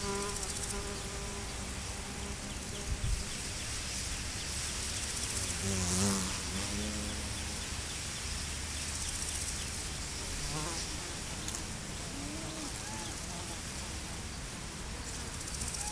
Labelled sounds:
Chrysochraon dispar
- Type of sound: calling song